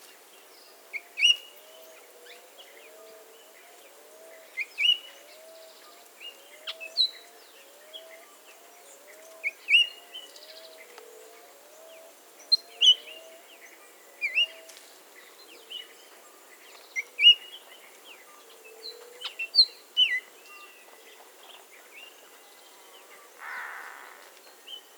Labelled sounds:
Yellow Oriole (Icterus nigrogularis)
- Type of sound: call
- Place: Mana Dulce, Cundinamarca, Colombia
- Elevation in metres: 380
- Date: 2020-05-25 10:00